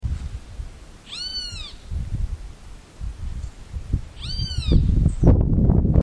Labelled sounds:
Great Kiskadee (Pitangus sulphuratus)
- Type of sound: call
- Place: PARNA da Lagoa do Peixe, Tavares, Rio Grande do Sul, Brazil
- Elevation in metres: 0
- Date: 2011-09-21 08:00